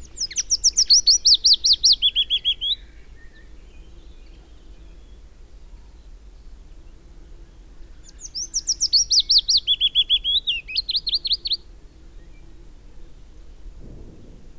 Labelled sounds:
Willow Warbler (Phylloscopus trochilus)
- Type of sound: song